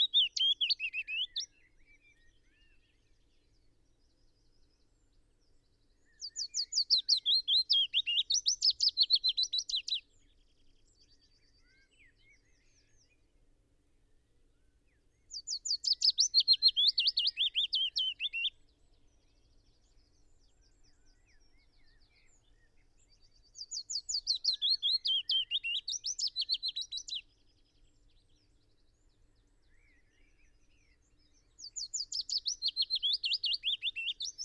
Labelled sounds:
Willow Warbler (Phylloscopus trochilus)
- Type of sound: song